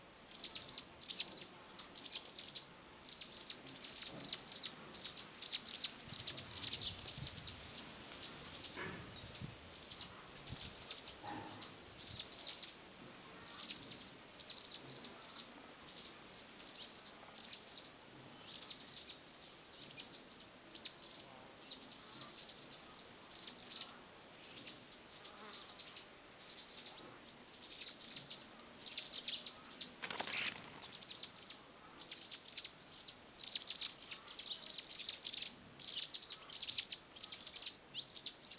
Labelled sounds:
Barn Swallow (Hirundo rustica)
- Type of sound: alarm call, call
- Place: Gmina Krzemieniewo (near Bojanice), Powiat leszczyński, Wielkopolskie, Poland
- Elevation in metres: 100
- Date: 2022-08-10 09:10
- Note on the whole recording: Small old garden in a small village adjacent to small cow and pig farm. Flock of bird (including adults and juveniles) sitting and flying between electric wires. Windy. Pig farm noise in the background. No edit